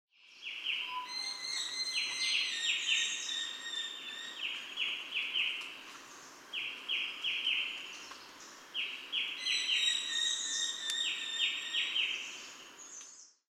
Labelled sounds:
Maroon Woodpecker (Blythipicus rubiginosus)